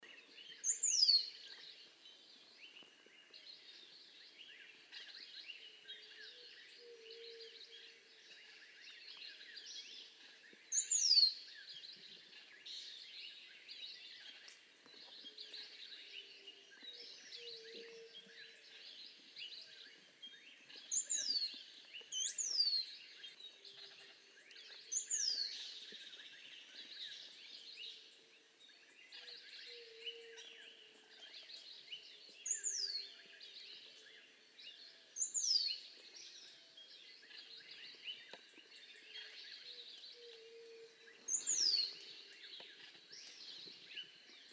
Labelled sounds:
Rose-throated Becard (Pachyramphus aglaiae)
- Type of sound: dawn song
- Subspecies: albiventris
- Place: Minas Nuevas, Álamos, Sonora, Mexico
- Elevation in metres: 400
- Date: 2018-07-20 05:16
- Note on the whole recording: not seen; from 10m up inside the canopy of a tall TDF tree; loudest after 1:22; Arroyo Agua Marina